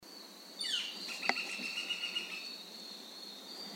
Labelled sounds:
Northern Flicker (Colaptes auratus)
- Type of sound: call, song
- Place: Stony Creek Metropark, Macomb County, Michigan, United States
- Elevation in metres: 260
- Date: 2015-09-23 12:00